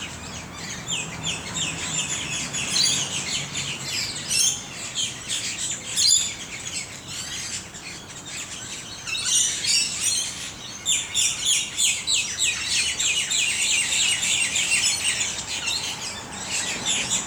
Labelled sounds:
Common Myna (Acridotheres tristis)